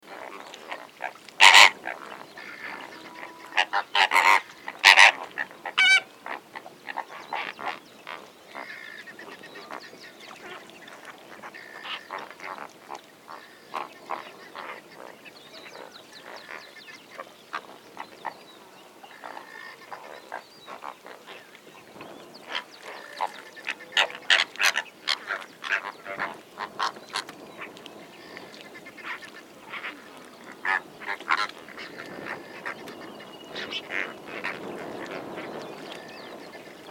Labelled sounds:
Greater Flamingo (Phoenicopterus roseus)
- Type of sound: call
- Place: Arumeru, Arusha Region, Tanzania
- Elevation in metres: 1500
- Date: 2017-11-09 09:37